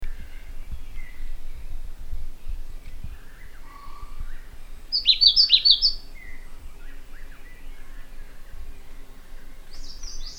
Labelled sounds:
Martens's Warbler (Phylloscopus omeiensis)
- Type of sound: song
- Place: nr Wanmu Dujuanyan, east of Lijiang, Yunnan, China
- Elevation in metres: 2750
- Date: 2012-06-10 06:10
- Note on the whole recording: Identification is based entirely on the song since the bird was not seen, and did not call. The simple phrases with a rarity of trills and lack of a quiet introductory note point to Seicercus omeiensis. Interestingly I recorded S. tephrocephalus within 500m and at about the same altitude - see XC111196 - XC111197